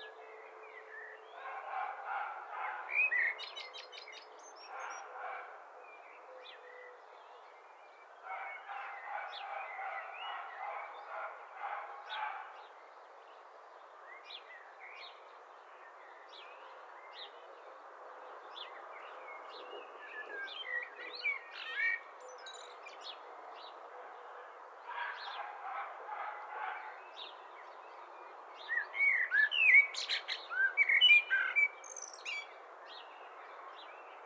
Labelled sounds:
Common Blackbird (Turdus merula)
- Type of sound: song